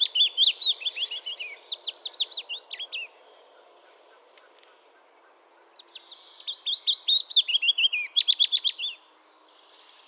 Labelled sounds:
Willow Warbler (Phylloscopus trochilus)
- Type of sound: song